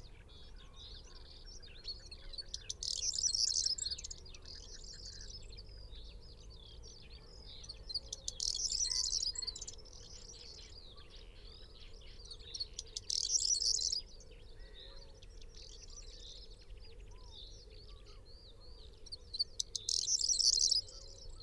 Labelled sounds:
Corn Bunting (Emberiza calandra)
- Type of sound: song